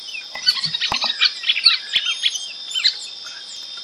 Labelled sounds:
Suiriri Flycatcher (Suiriri suiriri)
- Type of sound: song
- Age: adult
- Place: Euclides da Cunha, Bahia, Brazil
- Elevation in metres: 550
- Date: 2022-01-09 8:42